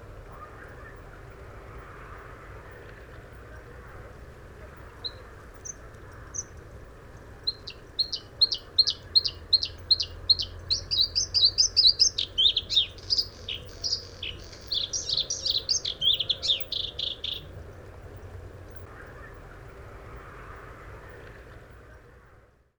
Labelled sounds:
Bluethroat (Luscinia svecica)
- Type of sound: song